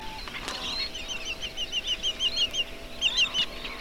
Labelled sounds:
Lesser Yellowlegs (Tringa flavipes)
- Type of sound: call
- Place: Morrocoy NP, Falcon 0 -, Venezuela
- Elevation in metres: 100
- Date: 2000-08-10 10:00